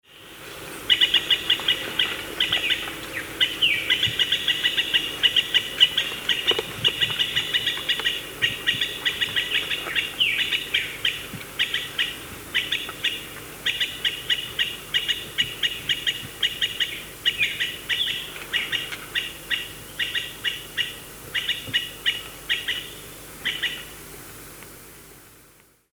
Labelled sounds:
White-tailed Jay (Cyanocorax mystacalis)
- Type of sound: call
- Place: Guayas: Cerro Blanco, Ecuador
- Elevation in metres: 50
- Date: 1995-12-04 08:30